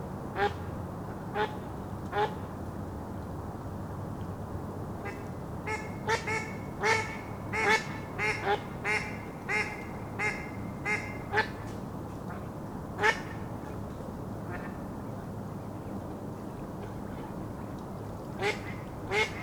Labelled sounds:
Mallard (Anas platyrhynchos)
- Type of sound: autumn call